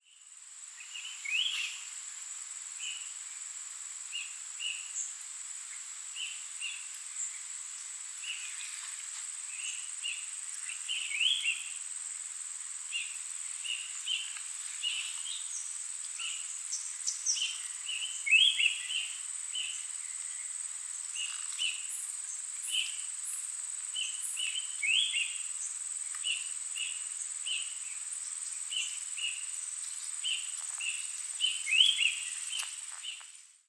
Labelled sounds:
Black-crested Bulbul (Rubigula flaviventris)
- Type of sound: song
- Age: adult
- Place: Bukit Timah Nature Reserve, Singapore
- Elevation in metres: 50
- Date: 2021-11-30 14:00